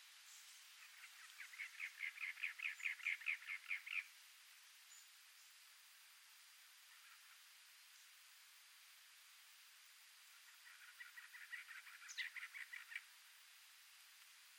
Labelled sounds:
Canyon Towhee (Melozone fusca)
- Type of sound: song